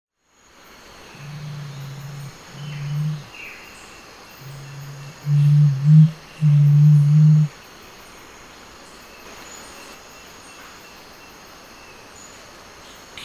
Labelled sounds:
Bare-faced Curassow (Crax fasciolata)
- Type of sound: song
- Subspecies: fasciolata
- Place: Brazil Cristalino Jungle Lodge, MT, Brazil
- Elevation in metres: 200
- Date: 2011-09-11 6:30